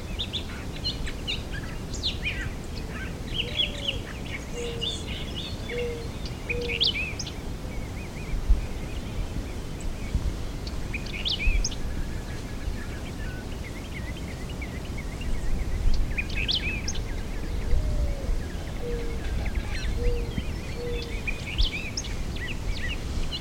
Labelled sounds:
White-eyed Vireo (Vireo griseus)
- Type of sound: song